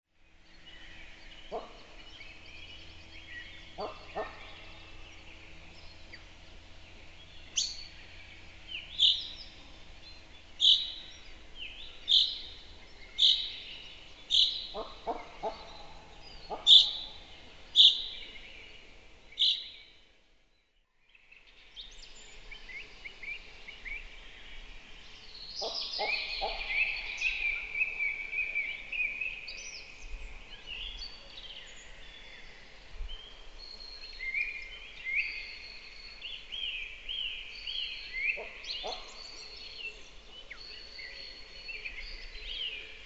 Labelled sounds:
Western Capercaillie (Tetrao urogallus)
- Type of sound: call
- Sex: female
- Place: Võru vald, Võrumaa, Estonia
- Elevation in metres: 90
- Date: 2018-04-16 06:15
- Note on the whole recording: Several clips within 15 minutes. Amplified. Recorded from webcam Capercaillie (Metsis), Võru vald, Võrumaa, Estonia